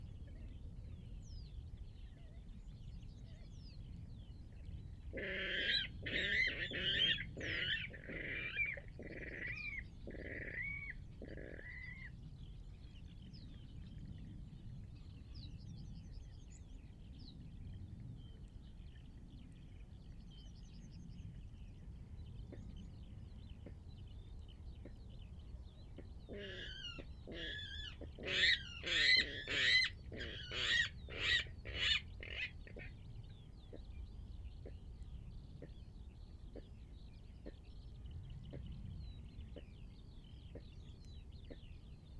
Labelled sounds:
Water Rail (Rallus aquaticus)
- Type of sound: call
- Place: Lampertshäuser Teiche, Marburg-Biedenkopf, Hessen, Germany
- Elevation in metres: 200
- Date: 2019-04-14 06:52
- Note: calls given by a pair, interval between the call series shortened